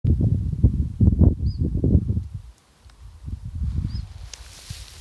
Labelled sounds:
Common Chiffchaff (Phylloscopus collybita)
- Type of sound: call
- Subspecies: tristis
- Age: adult
- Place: Borgholm Municipality, Kalmar län, Sweden
- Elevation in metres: 0
- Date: 2021-10-10 12:00